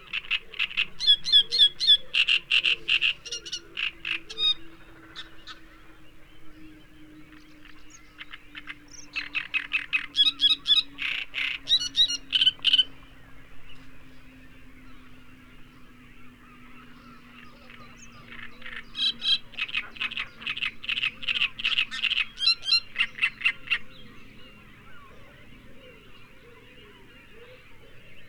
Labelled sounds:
Great Reed Warbler (Acrocephalus arundinaceus)
- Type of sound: song